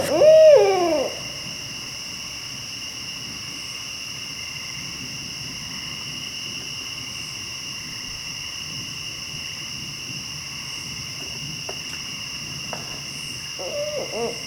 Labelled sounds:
Barred Owl (Strix varia)
- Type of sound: call
- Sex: female, male
- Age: adult
- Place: Wyalusing boat ramp (near Prairie du Chien), Crawford County, Wisconsin, United States
- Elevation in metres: 190
- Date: 2017-07-30 21:42
- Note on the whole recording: Riverside mixed deciduous forest. Male BDOW responding to distant female BDOW. Elevation 9 meters above grade. Recordist trimmed out set up sounds and trimmed ends. Sony ICD-AX412